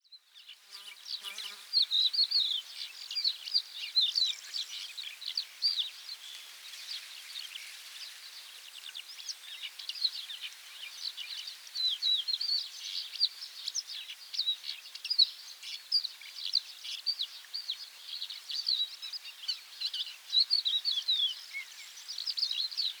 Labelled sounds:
Crested Lark (Galerida cristata)
- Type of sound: song
- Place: Gmina Jutrosin (near Szkaradowo), rawicki, wielkopolskie, Poland
- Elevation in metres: 100
- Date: 2019-06-16 07:45